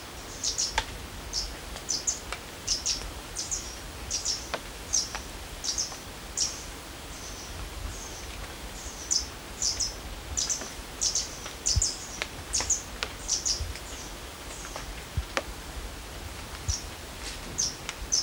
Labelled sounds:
Sparkling Violetear (Colibri coruscans)
- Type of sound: song